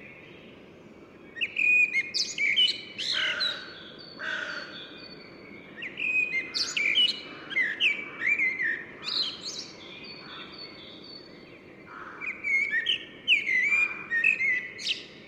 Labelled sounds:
Common Blackbird (Turdus merula)
- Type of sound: song